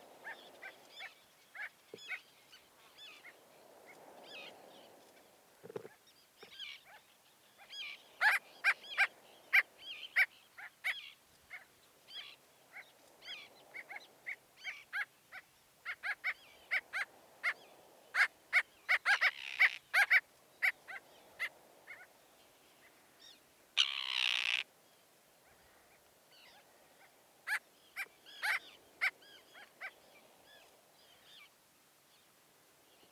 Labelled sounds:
Bridled Tern (Onychoprion anaethetus)
- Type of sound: flight call